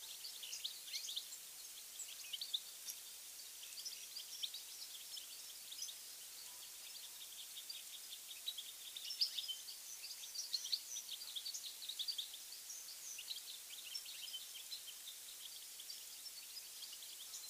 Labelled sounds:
European Goldfinch (Carduelis carduelis)